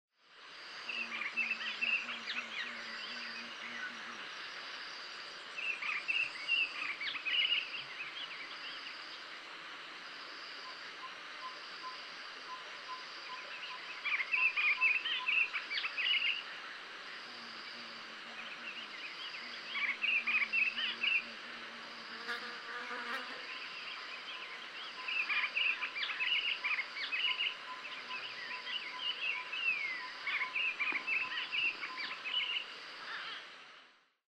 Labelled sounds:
Black-collared Bulbul (Neolestes torquatus)
- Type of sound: song
- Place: Kalwelwa area, Mwinilunga, North-Western province, Zambia
- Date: 2019-09-20 16:30